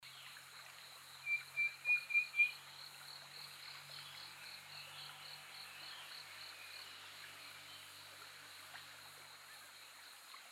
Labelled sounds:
Rufous-capped Babbler (Cyanoderma ruficeps)
- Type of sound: song
- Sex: male
- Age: adult
- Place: Huangshan City, Anhui, China
- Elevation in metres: 600
- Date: 2012-06-30 06:34
- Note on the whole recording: BY SONY PCM-50